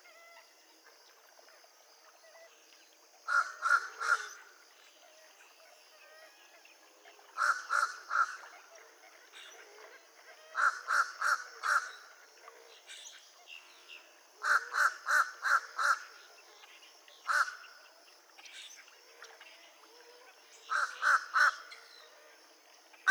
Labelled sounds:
Fish Crow (Corvus ossifragus)